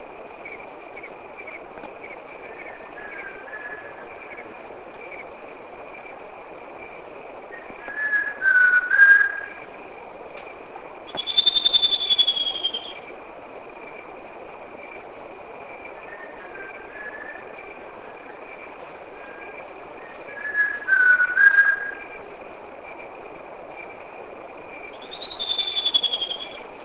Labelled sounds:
Slaty-crowned Antpitta (Grallaricula nana)
- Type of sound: song
- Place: La Mucuy, Sierra Nevada NP, Merida, Venezuela
- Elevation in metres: 2100